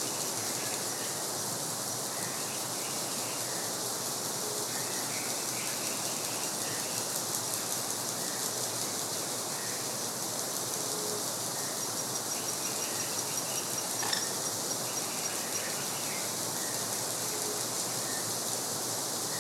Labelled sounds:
Eye-ringed Tody-Tyrant (Hemitriccus orbitatus)
- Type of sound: song